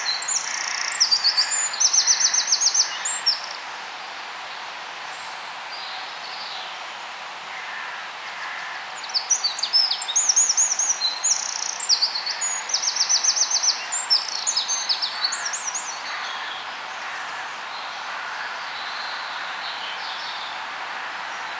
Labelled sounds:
Eurasian Wren (Troglodytes troglodytes)
- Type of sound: song